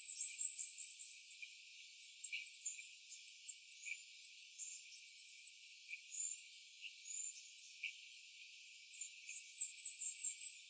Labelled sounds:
Goldcrest (Regulus regulus)
- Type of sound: call